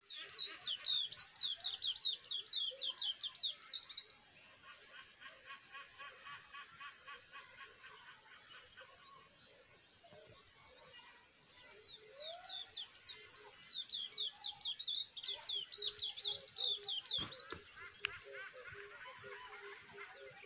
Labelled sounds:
Pale White-eye (Zosterops flavilateralis)
- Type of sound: song
- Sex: male
- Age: adult
- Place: Mandegee farm, oloitoktok, Kenya
- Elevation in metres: 1500
- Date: 2022-01-14 18:19